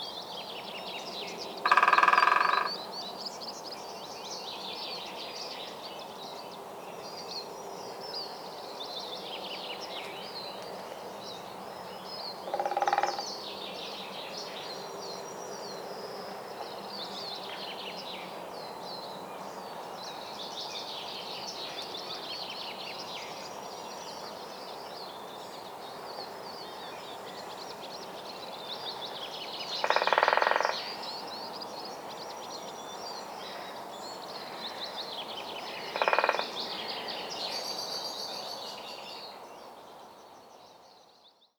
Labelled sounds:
Great Spotted Woodpecker (Dendrocopos major)